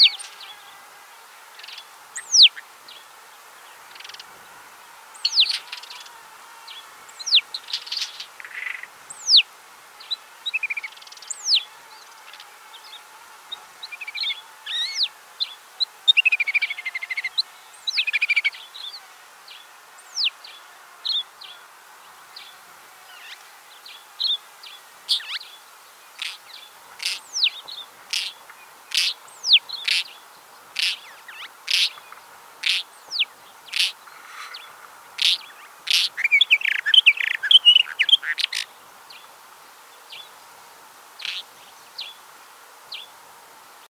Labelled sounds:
Capped Wheatear (Oenanthe pileata)
- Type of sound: song